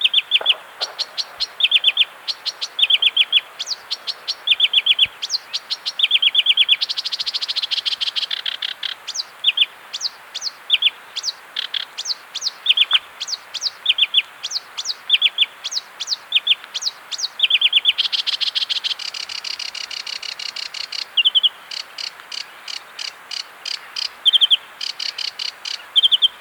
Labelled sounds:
Sedge Warbler (Acrocephalus schoenobaenus)
- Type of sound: song